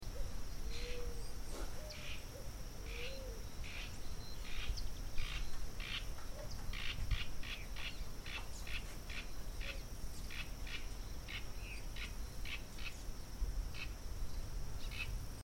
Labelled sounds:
House Wren (Troglodytes aedon)
- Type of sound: call
- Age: adult
- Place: Colón, Departamento Colón, Entre Ríos, Argentina
- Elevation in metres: 10
- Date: 2020-04-01 14:00